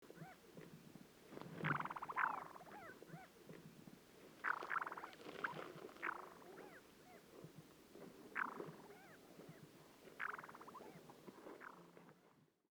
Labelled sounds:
Black-bellied Sandgrouse (Pterocles orientalis)
- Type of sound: call
- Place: Khar Turan National Park (near Biyārjomand), Shahrud, Semnan, Iran
- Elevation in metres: 1100
- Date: 2017-04-19 07:30